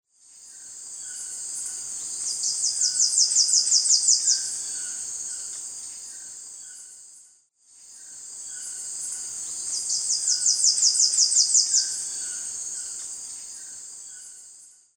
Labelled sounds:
Grey-mantled Wren (Odontorchilus branickii)
- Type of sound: song
- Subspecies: minor
- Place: Esmeraldas: Charco Vicente, Río San Miguel, Cotacachi-Cayapas Ecological Reserve, Ecuador
- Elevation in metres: 300